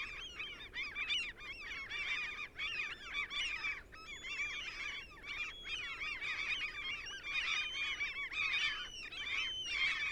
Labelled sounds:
Common Gull (Larus canus)
- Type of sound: flight call